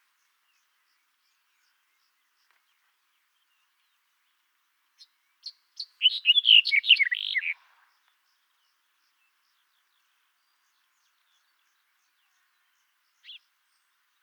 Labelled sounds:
Black-headed Bunting (Emberiza melanocephala)
- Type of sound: song